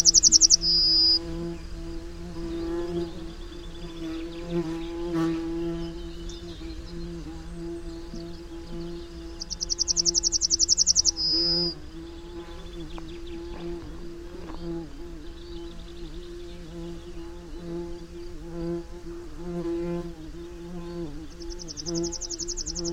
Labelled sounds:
Yellowhammer (Emberiza citrinella)
- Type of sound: song